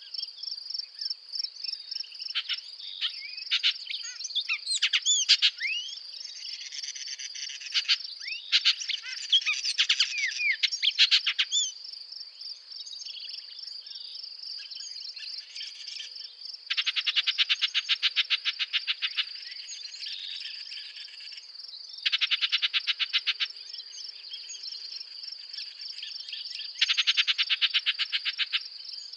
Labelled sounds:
Bullock's Oriole (Icterus bullockii)